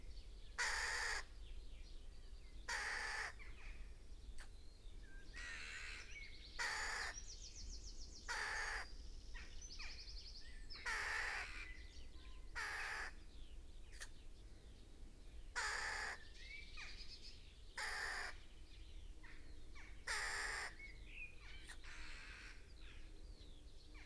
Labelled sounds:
Western Jackdaw (Coloeus monedula)
- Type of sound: call
- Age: juvenile
- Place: Ryedale District (near West Heslerton), North Yorkshire, England, United Kingdom
- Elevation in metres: 160
- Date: 2015-06-10 06:55
- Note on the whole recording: Juvenile jackdaw calls ... not filtered ... parabolic